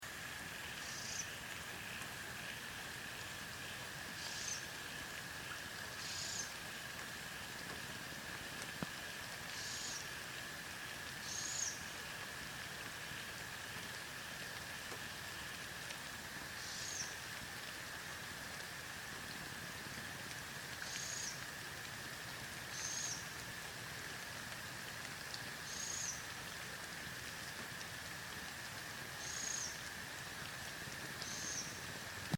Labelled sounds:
Australian Boobook (Ninox boobook)
- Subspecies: boobook
- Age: juvenile
- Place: Bellawongarah, NSW, Australia
- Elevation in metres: 420
- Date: 2011-12-21 20:57
- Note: High trill of begging juvenile